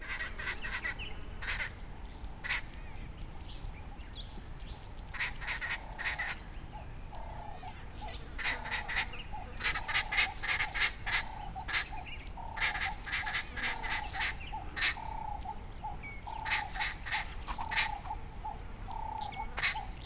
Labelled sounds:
Arrow-marked Babbler (Turdoides jardineii)
- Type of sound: call
- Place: Manyoni, Singida, Tanzania
- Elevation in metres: 1400
- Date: 2014-08-30 07:50
- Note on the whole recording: A lone bird calling